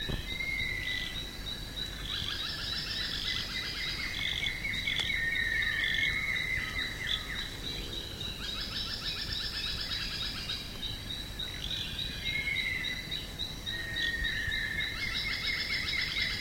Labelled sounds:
Rufous-tailed Foliage-gleaner (Anabacerthia ruficaudata)
- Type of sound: song
- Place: Rio Ipiri-Santa Elena confluence (Altamachi), Cochabamba Department, Bolivia
- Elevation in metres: 780
- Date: 2004-09-25 06:00
- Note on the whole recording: In semi-humid foothill forest